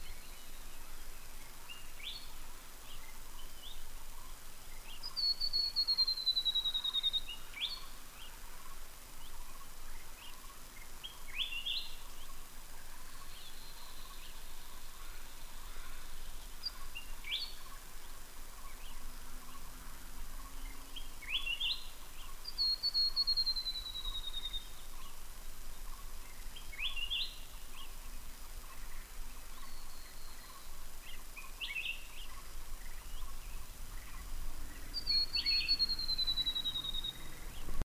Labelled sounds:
Grey-throated Babbler (Stachyris nigriceps)
- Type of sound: song